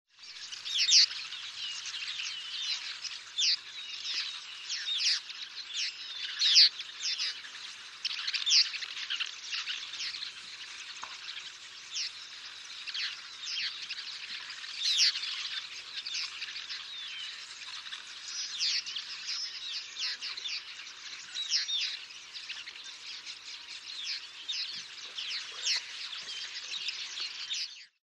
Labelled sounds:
South African Cliff Swallow (Petrochelidon spilodera)
- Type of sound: call
- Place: Wakkerstroom area, Kwazulu-Natal, South Africa
- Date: 2014-11-05 15:00